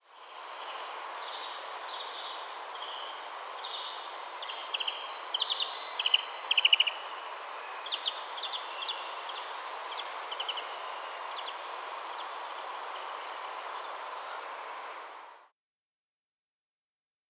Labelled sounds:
European Greenfinch (Chloris chloris)
- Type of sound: flight call
- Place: Stockholm, Stockholm Municipality, Stockholms län, Sweden
- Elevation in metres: 40
- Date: 2020-05-16 04:30
- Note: Recorded from my apartment window